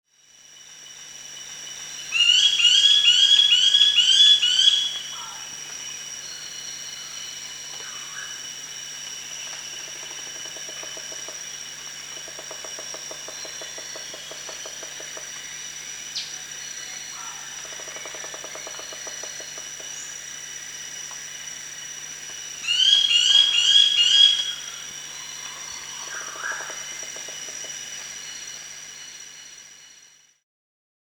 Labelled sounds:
Rufous Woodpecker (Micropternus brachyurus)
- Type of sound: song
- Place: Danum Valley, Sabah, Borneo, Malaysia
- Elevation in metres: 240